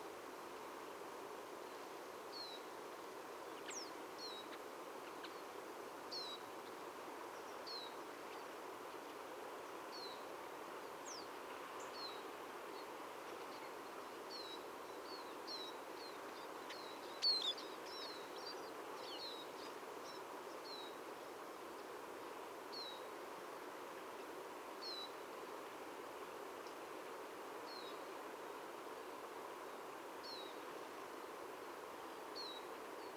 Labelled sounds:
Eurasian Siskin (Spinus spinus)